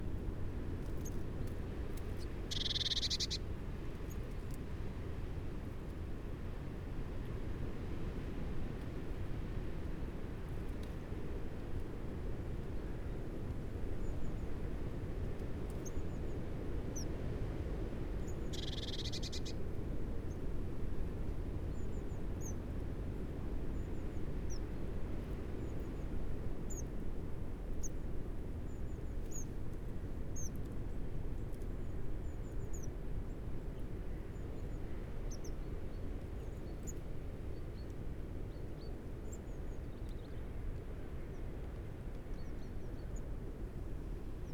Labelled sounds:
Eurasian Blue Tit (Cyanistes caeruleus)
- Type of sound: call
- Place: Ryedale District (near West Lutton), North Yorkshire, England, United Kingdom
- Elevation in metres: 100
- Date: 2016-02-07 08:01